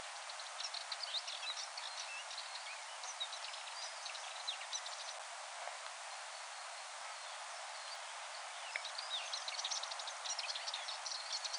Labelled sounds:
Eastern Subalpine Warbler (Curruca cantillans)
- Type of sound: song
- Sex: male
- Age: adult
- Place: Valle de Lecrín (near Venta del Fraile), Granada, Andalucía, Spain
- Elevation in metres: 1300
- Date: 2023-03-26 10:30